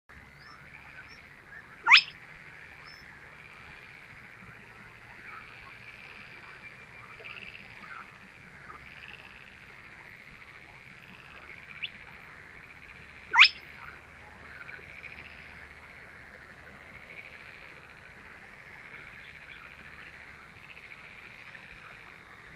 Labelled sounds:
Spotted Crake (Porzana porzana)
- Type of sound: song
- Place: Oder-Spree (near Storkow (Mark)), Brandenburg, Germany
- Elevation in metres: 30
- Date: 2018-04-21 04:15